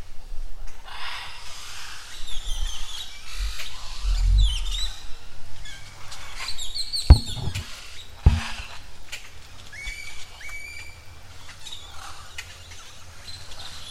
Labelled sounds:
Great-tailed Grackle (Quiscalus mexicanus)
- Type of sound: call